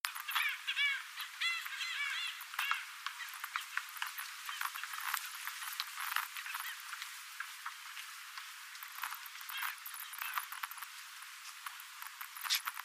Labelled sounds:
Black Skimmer (Rynchops niger)
- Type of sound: call
- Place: Pitt Street Causeway, United States
- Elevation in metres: 0
- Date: 2015-08-07 08:30